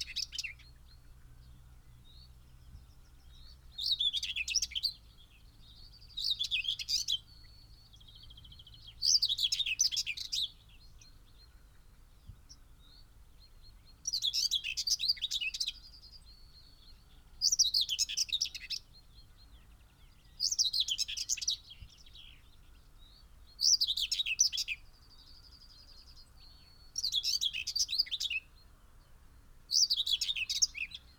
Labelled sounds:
Common Whitethroat (Curruca communis)
- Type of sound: song